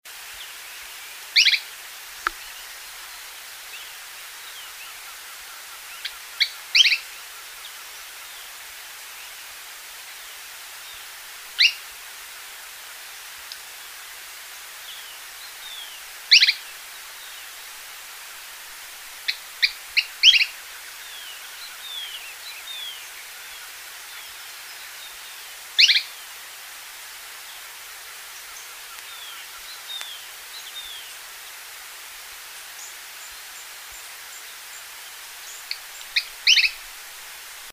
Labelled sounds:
Stripe-necked Tody-Tyrant (Hemitriccus striaticollis)
- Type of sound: call, song
- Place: Trairi, Trairi, Ceara, Brazil
- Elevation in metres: 70
- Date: 2013-01-15 06:30